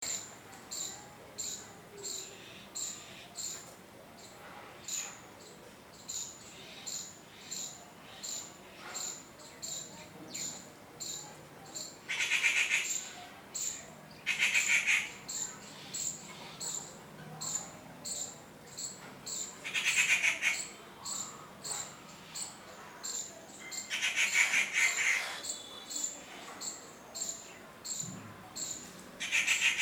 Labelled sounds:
Rufous Treepie (Dendrocitta vagabunda)
- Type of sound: Human noise, call
- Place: Shivpuri, Hinoo, Ranchi, Jharkhand, India
- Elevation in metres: 8
- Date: 2015-10-02 10:00
- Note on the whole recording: The sexes are alike and the main colour of the body is cinnamon with a black head and the long graduated tail is bluish grey and is tipped in black. The wing has a white patch. The only confusable species is the grey treepie which however lacks the bright rufous mantle. The bill is stout with a hooked tip. The underparts and lower back are a warm tawny-brown to orange-brown in colour with white wing coverts and black primaries. The bill, legs and feet are black. The rufous treepie is an arboreal omnivore feeding almost completely in trees on fruits, seeds, invertebrates, small reptiles and the eggs and young of birds; it has also been known to take flesh from recently killed carcasses. It is an agile forager, clinging and clambering through the branches and sometimes joining mixed hunting parties along with species such as drongos and babblers. It has been observed feeding on ecto-parasites of wild deer. Like many other corvids they are known to cache food. They have been considered to be beneficial to palm cultivation in southern India due to their foraging on the grubs of the destructive weevil Rhynchophorus ferrugineus. They are known to feed on the fruits of Trichosanthes palmata which are toxic to mammals